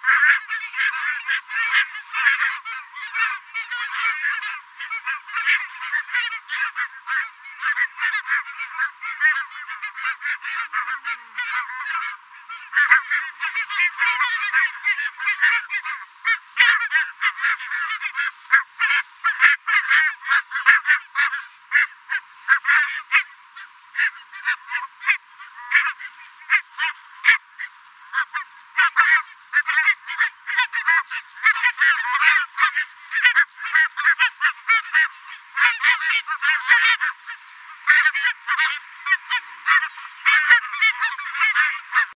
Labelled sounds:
Barnacle Goose (Branta leucopsis)
- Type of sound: call